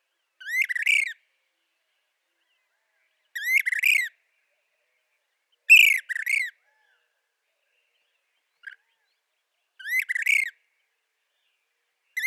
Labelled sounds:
Brown-crested Flycatcher (Myiarchus tyrannulus)
- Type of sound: dawn song